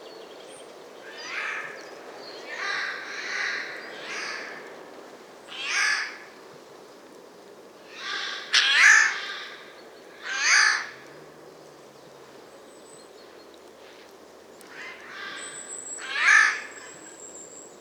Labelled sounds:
Eurasian Jay (Garrulus glandarius)